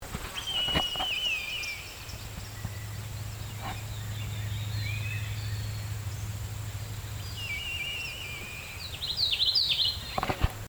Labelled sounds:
Red-tailed Hawk (Buteo jamaicensis)
- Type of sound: call
- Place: Tama (near Burlington), Des Moines, Iowa, United States
- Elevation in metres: 220
- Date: 2017-07-24 09:00
- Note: Flushed from forest/prairie edge and flying away from me during recording